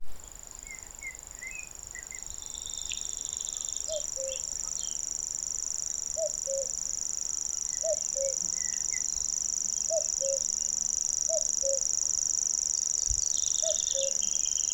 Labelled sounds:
Common Grasshopper Warbler (Locustella naevia)
- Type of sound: song
- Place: Harlösa, Eslöv Municipality, Skåne län, Sweden
- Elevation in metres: 20
- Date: 2022-06-21 21:30